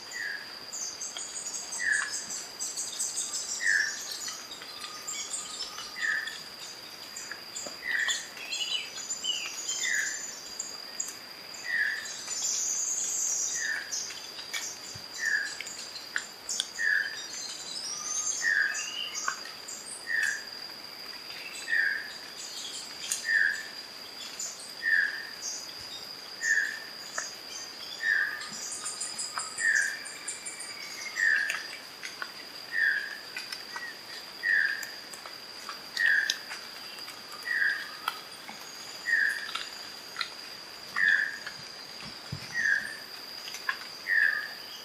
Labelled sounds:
Channel-billed Toucan (Ramphastos vitellinus)
- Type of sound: call, song
- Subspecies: pintoi
- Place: Taquaral de Goiás, Taquaral de Goiás, Goiás, Brazil
- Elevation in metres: 750
- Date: 2021-12-17 6:48